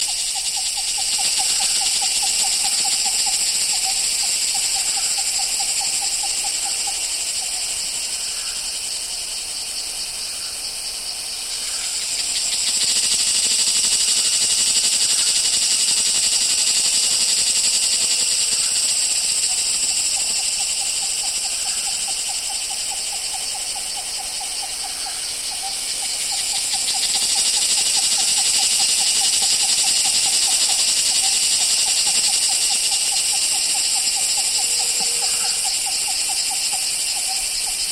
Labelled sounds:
Mountain Barbet (Psilopogon monticola)
- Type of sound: song
- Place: Sabah; Mt. Kinabalu National Park, Malaysia
- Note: Previously published on AVoCet as AV5284. Certainty: 100%. ID determined by: not specifically indicated; recordist normally sees birds recorded and indicates if any question; matches XC cuts. GPS: estimate from Google Earth. Recorded July 1989